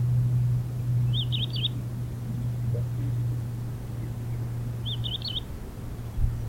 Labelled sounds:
Woodlark (Lullula arborea)
- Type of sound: flight call
- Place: Tessenderlo, Limburg, Vlaanderen, Belgium
- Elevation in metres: 30
- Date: 2017-10-13